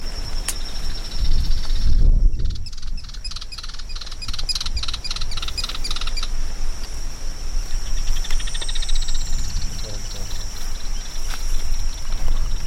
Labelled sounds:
Curve-billed Reedhaunter (Limnornis curvirostris)
- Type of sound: song
- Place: Estrada do Balneário, PARNA Lagoa do Peixe, Mostardas, Rio Grande do Sul, Brazil
- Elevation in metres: 0
- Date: 2014-01-26 11:00
- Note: In Scirpus giganteus marsh